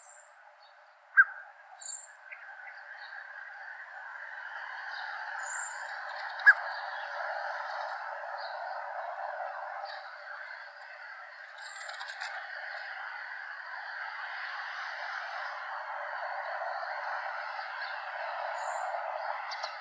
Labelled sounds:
Common Blackbird (Turdus merula)